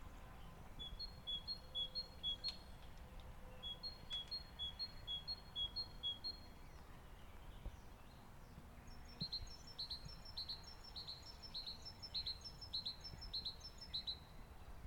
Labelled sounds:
Great Tit (Parus major)
- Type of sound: song
- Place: Gemeinde Baumgarten (near Baumgarten), Mattersburg, Burgenland, Austria
- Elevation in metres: 260
- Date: 2022-03-31 08:30